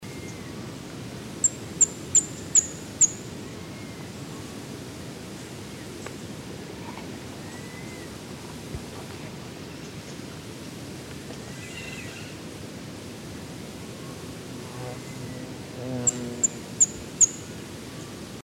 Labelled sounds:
White-bellied Hummingbird (Elliotomyia chionogaster)
- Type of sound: call
- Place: Jujuy: 4 km WNW monolith in PN Calilegua, Argentina
- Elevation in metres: 1500
- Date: 2000-02-04 17:10
- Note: Tape ref. (B 135-138)